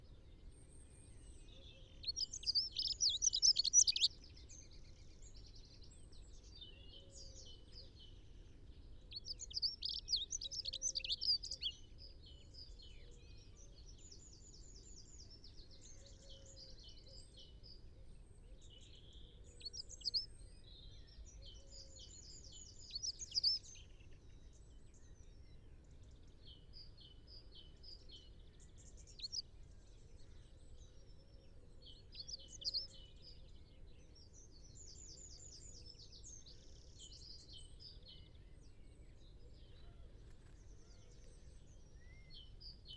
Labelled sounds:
Dunnock (Prunella modularis)
- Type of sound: song
- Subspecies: occidentalis
- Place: Ryedale District (near Helperthorpe), North Yorkshire, England, United Kingdom
- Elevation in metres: 80
- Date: 2018-03-22 05:27